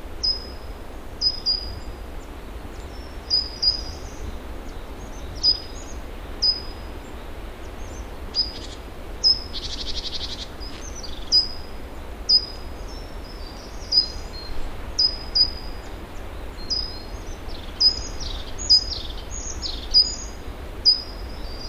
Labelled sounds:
European Crested Tit (Lophophanes cristatus)
- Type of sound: song